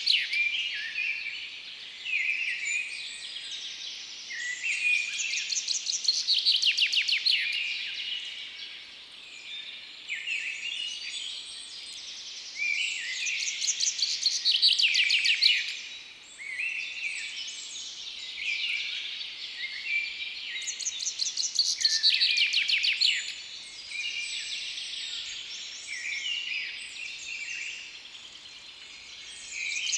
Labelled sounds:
Common Chaffinch (Fringilla coelebs)
- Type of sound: song